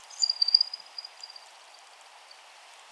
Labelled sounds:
American Woodcock (Scolopax minor)
- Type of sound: flight call
- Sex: male
- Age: adult
- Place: Chapel Hill, Orange County, North Carolina, United States
- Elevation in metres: 70
- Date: 2024-02-06 18:00
- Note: short clip of skydance